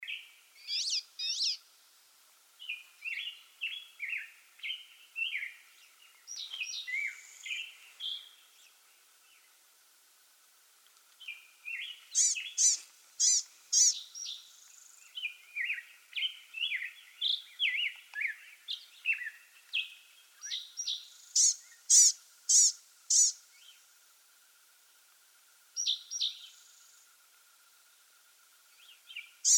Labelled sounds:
Blue-grey Gnatcatcher (Polioptila caerulea)
- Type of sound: call, song
- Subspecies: obscura
- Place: Telescope Peak, Panamint Mtns., Death Valley N.P., Inyo, California, United States
- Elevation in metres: 2200
- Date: 1995-05-20